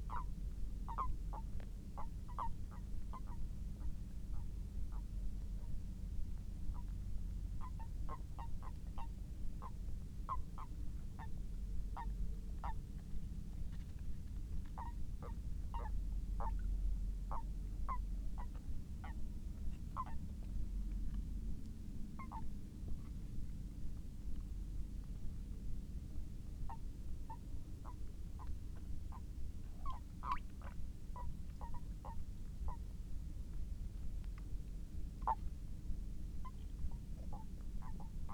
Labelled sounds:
Common Toad (Bufo bufo)
- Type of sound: advertisement call